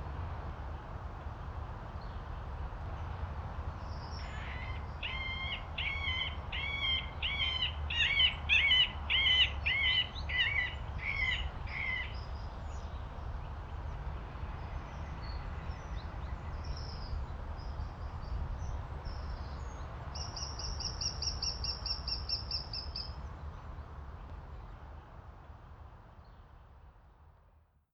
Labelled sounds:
Middle Spotted Woodpecker (Dendrocoptes medius)
- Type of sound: song